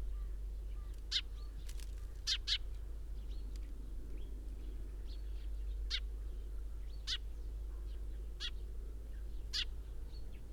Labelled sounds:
Eurasian Tree Sparrow (Passer montanus)
- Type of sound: call